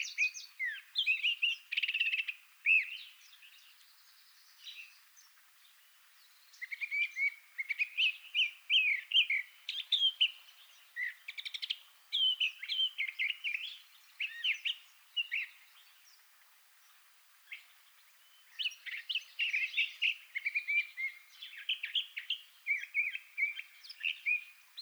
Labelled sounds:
Crissal Thrasher (Toxostoma crissale)
- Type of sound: song
- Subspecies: crissale
- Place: San Bernardino National Wildlife Refuge, Cochise County, Arizona, United States
- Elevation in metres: 1100
- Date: 2010-05-04 07:08
- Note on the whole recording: third recording of this individual; some vocal appropriation in the songs of this bird, e.g., of Western Kingbird